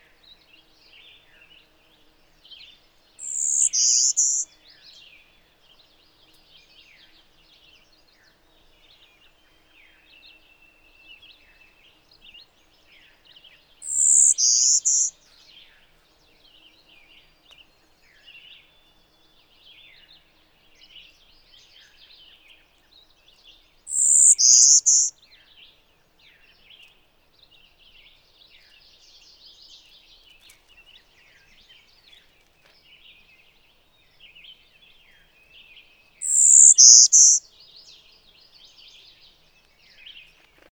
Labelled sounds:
Golden-winged Warbler (Vermivora chrysoptera)
- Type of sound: song